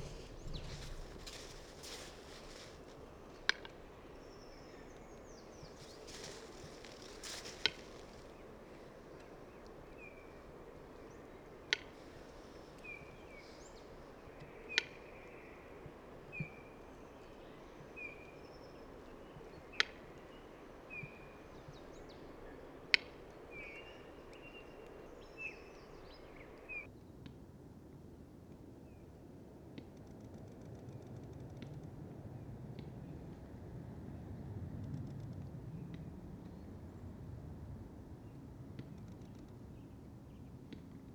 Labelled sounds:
Western Capercaillie (Tetrao urogallus)
- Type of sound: song